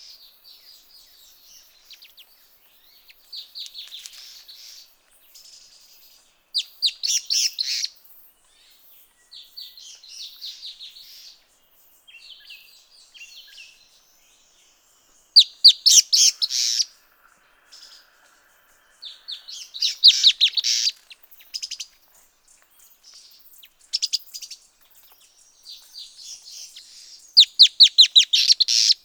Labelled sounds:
Streak-headed Antbird (Drymophila striaticeps)